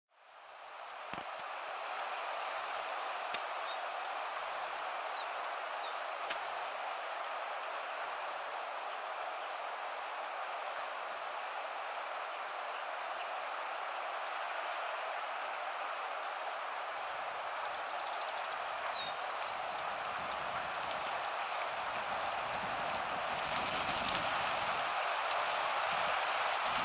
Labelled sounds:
Western Spindalis (Spindalis zena)
- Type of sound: call
- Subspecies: townsendi
- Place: Bahamas Abaco Island, Bahamas
- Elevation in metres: 0
- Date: 2008-04-28